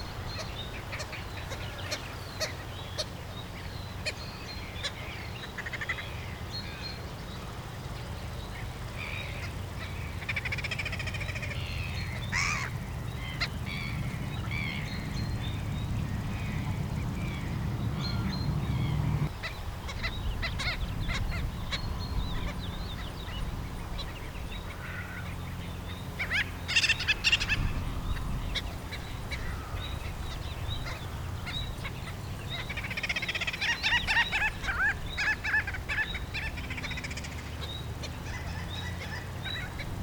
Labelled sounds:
Gull-billed Tern (Gelochelidon nilotica)
- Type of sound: call